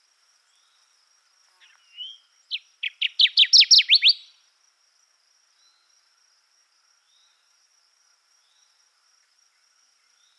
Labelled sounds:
Kirtland's Warbler (Setophaga kirtlandii)